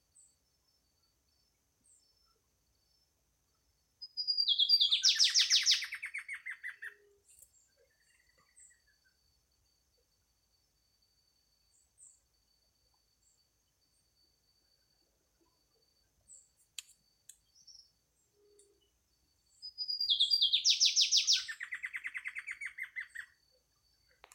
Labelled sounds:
Flavescent Warbler (Myiothlypis flaveola)
- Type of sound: duet